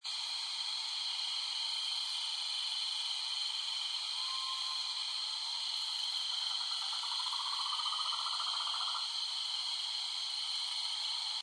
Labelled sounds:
Eastern Screech Owl (Megascops asio)
- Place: Honness @ Slaterville Rd (near Ithaca), Tompkins County, New York, United States
- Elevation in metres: 240
- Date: 2021-09-27 00:00
- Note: This call I heard it once before on Sep 17. I have uploaded it to iNaturalist. Currently the owls are setting up winter territory. Some times they call more than three or four time at night at different time of the night